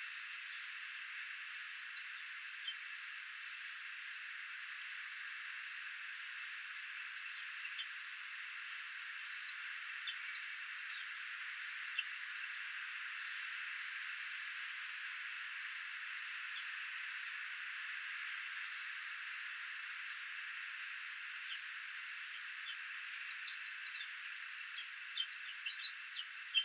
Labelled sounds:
Eurasian Blue Tit (Cyanistes caeruleus)
- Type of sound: song